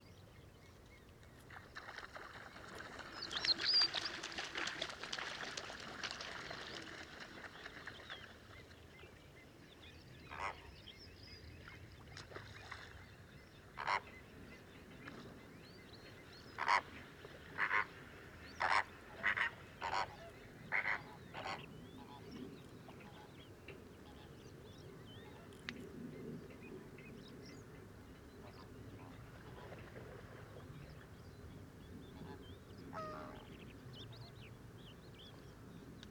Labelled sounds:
Greater Flamingo (Phoenicopterus roseus)
- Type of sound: call
- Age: adult
- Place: La Janda (near El Cañal), Cádiz, Andalucía, Spain
- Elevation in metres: 10
- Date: 2022-03-25 14:00
- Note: Little flock starting to fly and then landing in the marshes